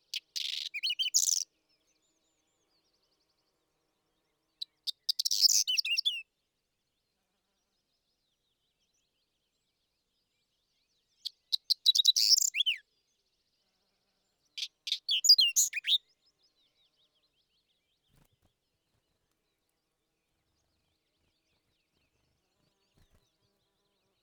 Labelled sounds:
Whinchat (Saxicola rubetra)